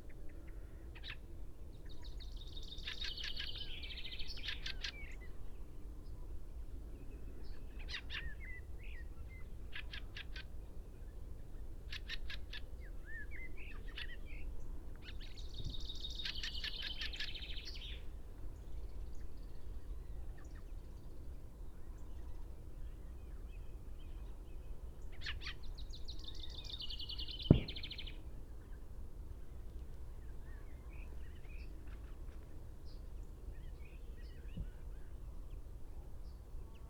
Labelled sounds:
Fieldfare (Turdus pilaris)